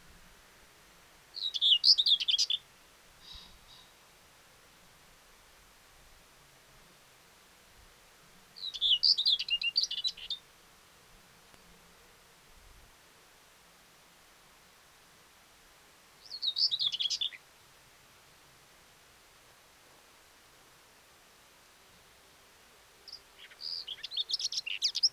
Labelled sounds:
Common Whitethroat (Curruca communis)
- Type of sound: song